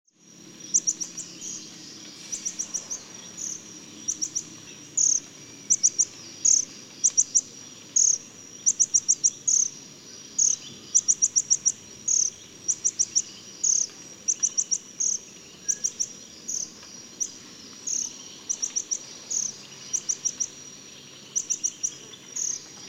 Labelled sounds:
Van Hasselt's Sunbird (Leptocoma brasiliana)
- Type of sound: song
- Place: Rainforest Discovery Center, Sepilok, Sabah, Borneo, Malaysia
- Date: 2017-02-11 07:45